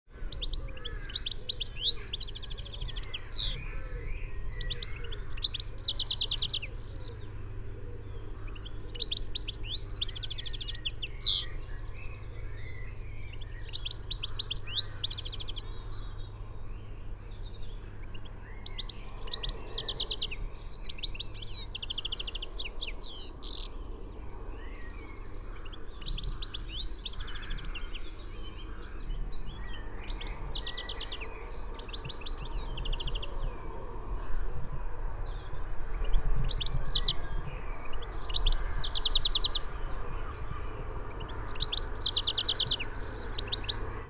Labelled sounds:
European Goldfinch (Carduelis carduelis)
- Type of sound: song
- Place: Knockabbey, Louth, County Louth, Ireland
- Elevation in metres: 40
- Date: 2022-04-18 14:00